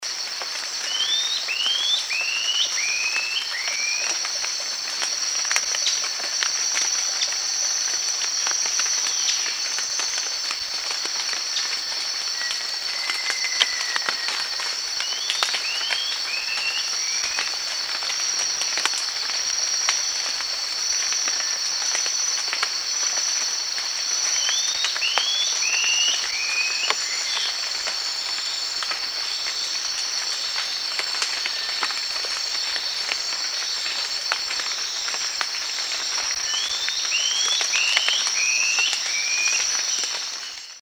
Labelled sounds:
White-throated Antbird (Oneillornis salvini)
- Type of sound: song
- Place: Reserva Extrativista Alto Juruá. Pedra Pintada, Brazil
- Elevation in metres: 230
- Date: 1999-09-16 17:25